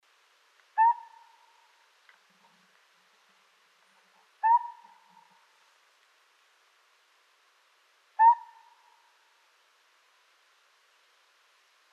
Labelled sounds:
Blue-throated Motmot (Aspatha gularis)
- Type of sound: call
- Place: Campamento El Triunfo, Chiapas, Mexico
- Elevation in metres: 1900
- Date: 2015-03-23 15:03
- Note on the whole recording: 3rd recording of this individual of four; 2/3 of the way up in tall primary forest